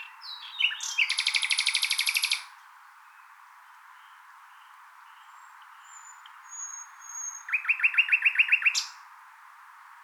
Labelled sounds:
Common Nightingale (Luscinia megarhynchos)
- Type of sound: song
- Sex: male
- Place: Wrocław (near Wrocław-Psie Pole), Wrocław, Województwo dolnośląskie, Poland
- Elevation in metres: 120
- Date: 2017-05-23 21:00
- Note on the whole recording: Part 2, low and high pass filter, noise reduction